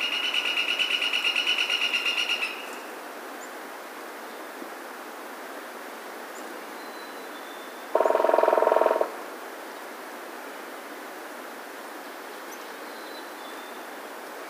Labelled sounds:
Northern Flicker (Colaptes auratus)